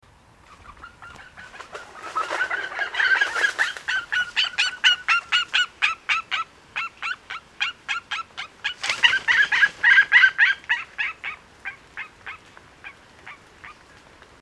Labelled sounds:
Bearded Guan (Penelope barbata)
- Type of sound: call
- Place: Bosque Protegido Huashapamba, Loja, Ecuador
- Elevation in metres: 2800
- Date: 2010-08-04 07:50